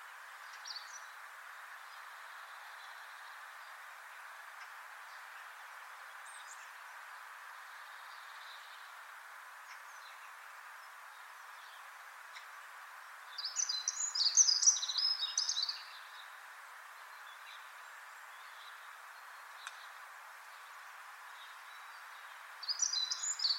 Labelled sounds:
Dunnock (Prunella modularis)
- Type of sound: song